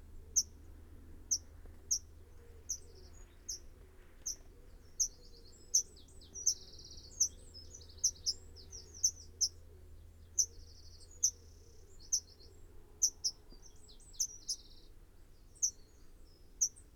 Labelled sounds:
Yellowhammer (Emberiza citrinella)
- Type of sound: call